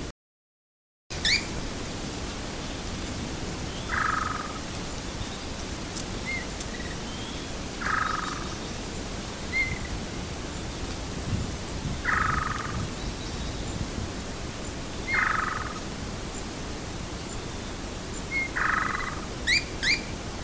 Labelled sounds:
Northern White-fringed Antwren (Formicivora intermedia)